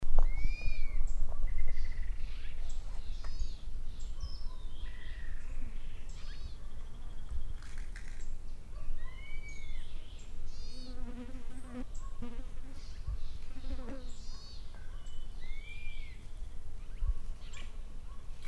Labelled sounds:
Venezuelan Flycatcher (Myiarchus venezuelensis)
- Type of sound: song
- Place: Finca Ramírez, vereda Ayacucho, San Cayetano, Norte de Santander, Colombia
- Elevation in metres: 550
- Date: 2009-12-19 08:00
- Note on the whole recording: BSA 754